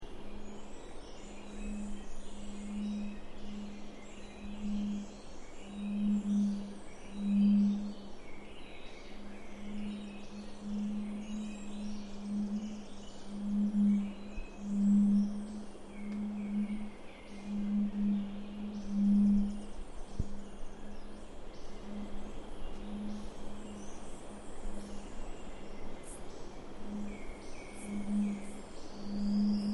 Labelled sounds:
Red-ruffed Fruitcrow (Pyroderus scutatus)
- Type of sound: song
- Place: SFF Otun-Quimbaya, Risaralda, Colombia
- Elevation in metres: 1875
- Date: 2011-02-05 06:21
- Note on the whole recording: Several males in a lek, perched 20m+ overhead in canopy. Same spot (and individuals, most likely) as XC105649